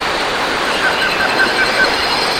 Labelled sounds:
Orange-breasted Trogon (Harpactes oreskios)
- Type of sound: call
- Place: Paya Maga, Sarawak, Borneo, Malaysia
- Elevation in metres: 1200
- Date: 2014-11-02 09:30